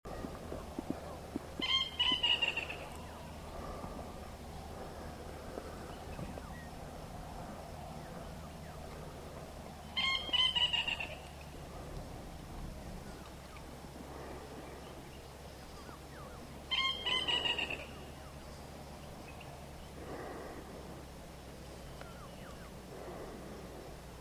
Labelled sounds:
White-throated Francolin (Campocolinus albogularis)
- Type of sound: call
- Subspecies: buckleyi
- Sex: male
- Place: Mole NP, Kintampo South, Brong Ahafo, Ghana
- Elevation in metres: 120
- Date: 2014-04-02 07:30